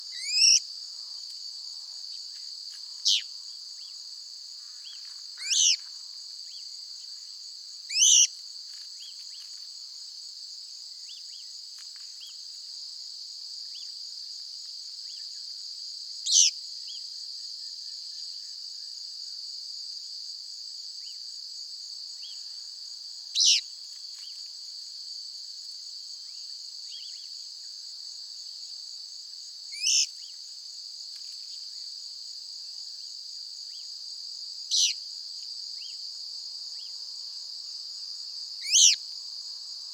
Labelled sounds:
Plain-crested Elaenia (Elaenia cristata)
- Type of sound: call
- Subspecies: cristata
- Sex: female, male
- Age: adult
- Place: Pampa de San Lorenzo, Riberalta, Beni, Bolivia
- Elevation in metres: 160
- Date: 2023-10-19 07:09
- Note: in response to playback; pair